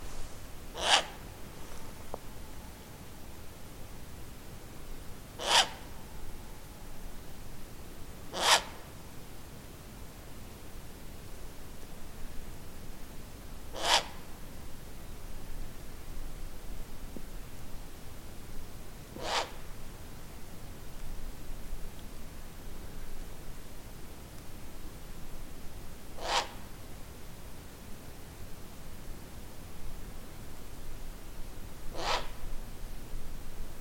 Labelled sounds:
Ural Owl (Strix uralensis)
- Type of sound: call
- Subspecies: macroura
- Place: Fony, Gönc District, Borsod-Abaúj-Zemplén, Hungary
- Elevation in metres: 650
- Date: 2019-03-23 20:55